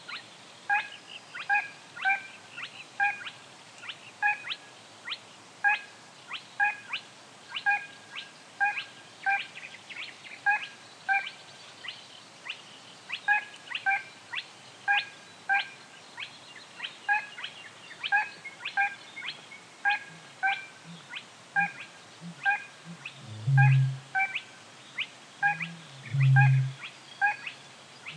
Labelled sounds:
Little Crake (Zapornia parva)
- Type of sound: song